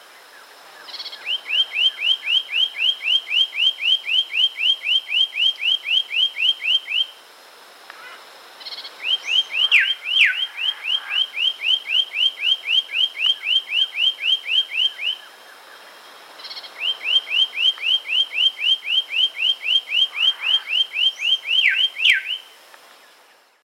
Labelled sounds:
Grey-chested Greenlet (Hylophilus semicinereus)
- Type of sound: song